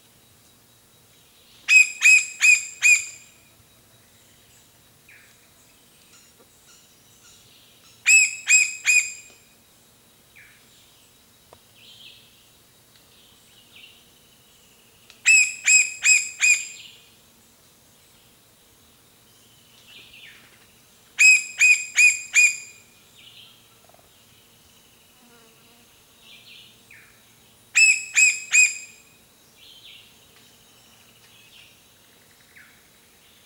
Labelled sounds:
Ochre-backed Woodpecker (Celeus ochraceus)
- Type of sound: song